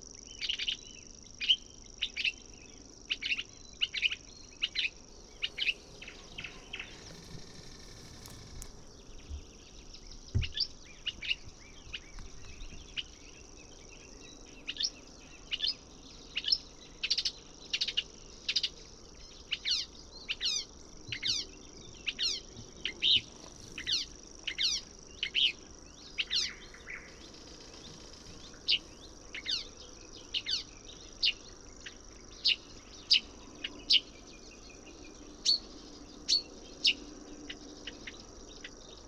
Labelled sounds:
Marsh Warbler (Acrocephalus palustris)